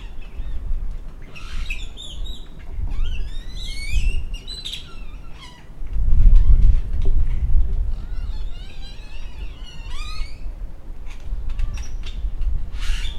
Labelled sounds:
Great-tailed Grackle (Quiscalus mexicanus)